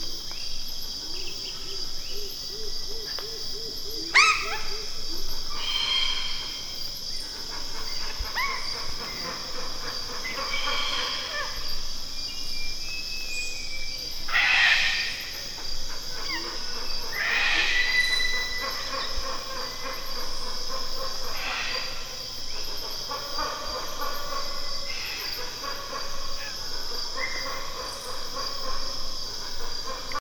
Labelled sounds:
Sulphur-crested Cockatoo (Cacatua galerita)
- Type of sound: call